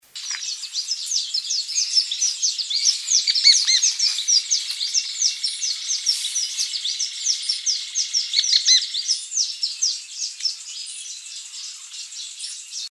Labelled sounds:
Yellow-crowned Whitestart (Myioborus flavivertex)
- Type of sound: song
- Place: Colombia RNA El Dorado, Sierra de Santa Marta, Magdalena, Colombia
- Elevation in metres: 2550
- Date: 2007-02-09 06:16